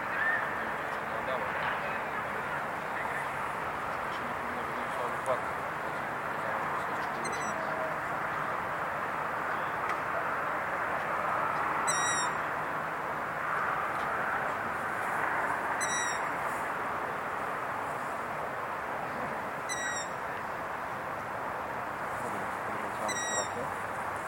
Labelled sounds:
Long-eared Owl (Asio otus)
- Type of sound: call